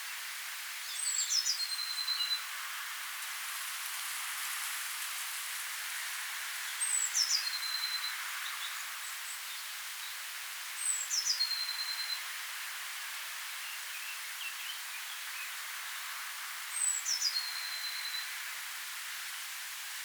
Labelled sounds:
Eurasian Blue Tit (Cyanistes caeruleus)
- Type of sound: song